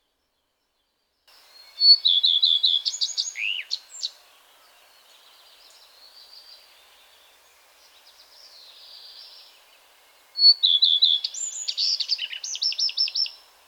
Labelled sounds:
Common Redstart (Phoenicurus phoenicurus)
- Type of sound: song
- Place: Saint-Bauzille-de-Putois, Hérault, Languedoc-Roussillon Midi-Pyrénées, France
- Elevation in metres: 130
- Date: 2017-05-17 06:00
- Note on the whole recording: Tascam DR05 (48kHz-24bits) - Parabole Wildtronics. Mixed with Audacity. 34 - Saint-Bauzille-du-Putois, La Filature, le 17 mai 2017